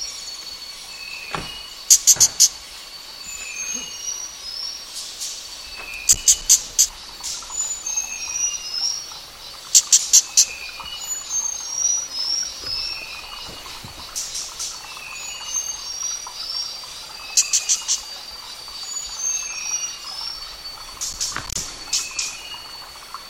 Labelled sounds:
Rufous-browed Flycatcher (Anthipes solitaris)